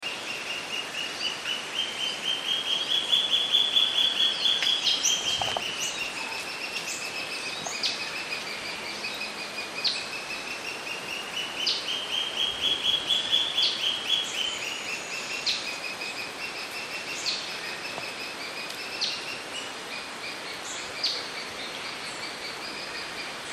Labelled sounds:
Lesser Woodcreeper (Xiphorhynchus fuscus)
- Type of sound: song
- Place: Viçosa, Minas Gerais, Brazil
- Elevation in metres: 800
- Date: 2012-10-10 09:30